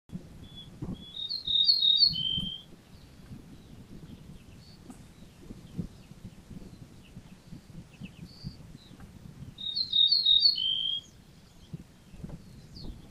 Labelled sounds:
Ortolan Bunting (Emberiza hortulana)
- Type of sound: song
- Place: Oder-Spree (near Rietz-Neuendorf), Brandenburg, Germany
- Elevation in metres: 60
- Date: 2018-05-06 08:14